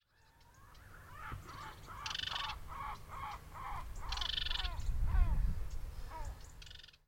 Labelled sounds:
Great Black-backed Gull (Larus marinus)
- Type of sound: call
- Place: Corbally Bay, Lough Neagh, United Kingdom
- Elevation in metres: 10
- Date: 2020-07-21 11:30